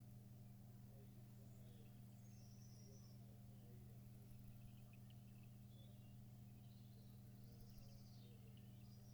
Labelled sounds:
Soprano Pipistrelle (Pipistrellus pygmaeus)
- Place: Harwood Dale, North Yorkshire, England, United Kingdom
- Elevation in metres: 90
- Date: 2023-05-15 21:15